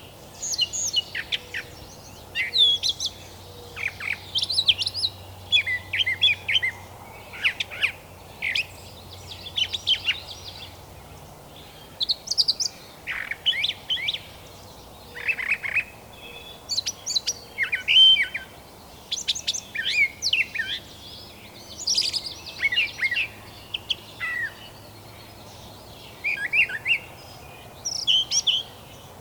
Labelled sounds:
Brown Thrasher (Toxostoma rufum)
- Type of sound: song